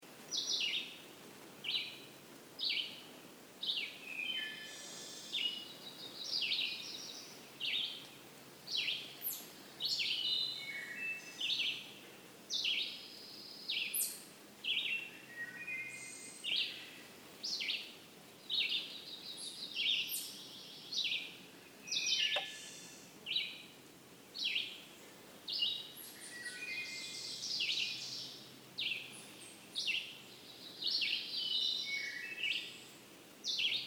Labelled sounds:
Red-eyed Vireo (Vireo olivaceus)
- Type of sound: song
- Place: Newfield, Tompkins County, New York, United States
- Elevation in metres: 550
- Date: 2020-06-06 07:30